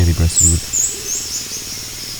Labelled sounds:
Needle-billed Hermit (Phaethornis philippii)
- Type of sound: song
- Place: CICRA, PE, Peru
- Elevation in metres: 350
- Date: 2007-10-08 06:15
- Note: track T1394. Habitat: Carrizo/Terra firme. Weather: Cloudy, cool. Perch height: ?m. Distance to observer: ?m. Id-ed by: Voice. Sex of main vocalizer: ?. Number vocalizing: 1